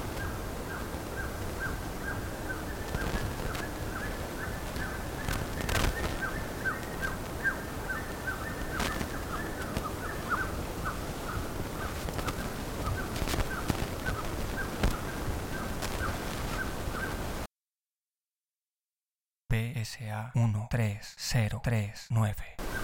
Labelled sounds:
White-throated Toucanet (Aulacorhynchus albivitta)
- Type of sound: song